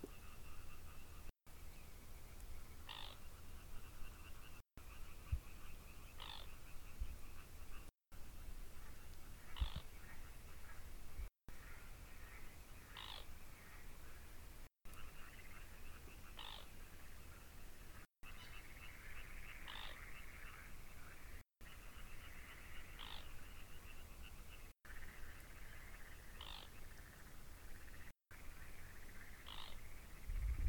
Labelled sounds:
Baillon's Crake (Zapornia pusilla)
- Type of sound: call